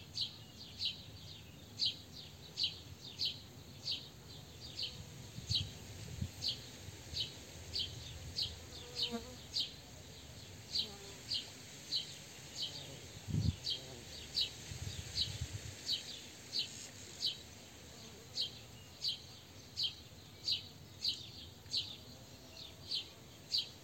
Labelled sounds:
House Sparrow (Passer domesticus)
- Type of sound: song